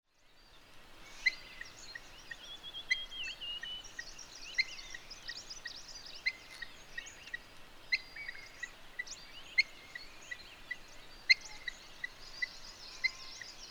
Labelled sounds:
Himalayan Monal (Lophophorus impejanus)
- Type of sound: call
- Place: Tungnath, Uttarakhand, India
- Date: 2019-04-21 5:42